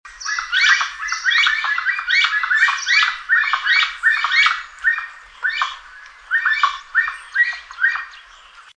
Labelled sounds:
Grey-headed Chachalaca (Ortalis cinereiceps)
- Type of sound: call
- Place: Rancho Naturalista, Costa Rica
- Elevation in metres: 900
- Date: 2001-03-10
- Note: flock calling in the morning